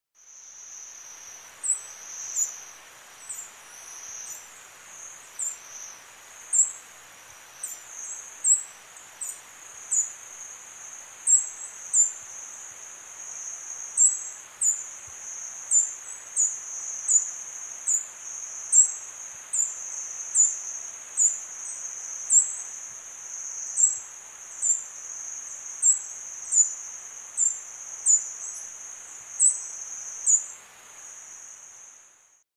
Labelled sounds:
White-throated Daggerbill (Schistes albogularis)
- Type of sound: song
- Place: Pichincha: Tandayapa ridge 3 km SSW Tandayapa, Ecuador
- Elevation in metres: 2200